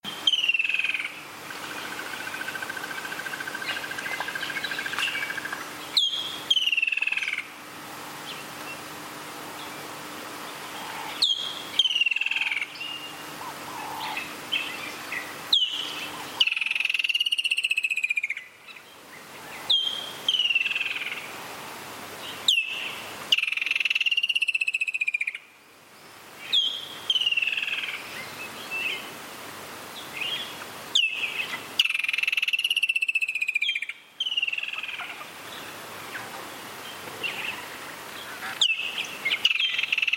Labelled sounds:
Woodland Kingfisher (Halcyon senegalensis)
- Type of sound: call
- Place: Kruger National Park, Lowveld, Limpopo, South Africa
- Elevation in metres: 280
- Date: 2015-12-17 06:00
- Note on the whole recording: Bird heard calling from a tree early in the morning on a summers day